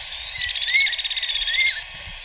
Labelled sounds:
Crimson-breasted Woodpecker (Dryobates cathpharius)
- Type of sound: call, song
- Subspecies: pernyii
- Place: Longcanggou, Yingjing, Sichuan, China
- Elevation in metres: 1800
- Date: 2015-06-10 11:00